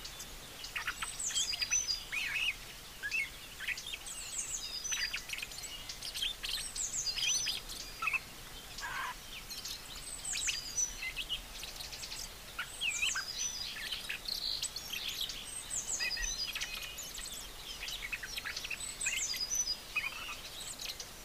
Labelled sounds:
Song Thrush (Turdus philomelos)
- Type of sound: subsong